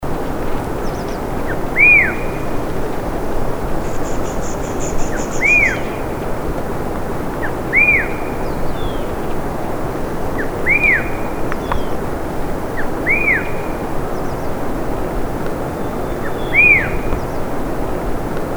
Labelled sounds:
Black-headed Shrike-babbler (Pteruthius rufiventer)
- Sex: male
- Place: Yongkola Highway at 2800m, Bhutan
- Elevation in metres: 2800
- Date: 2020-05-07 10:00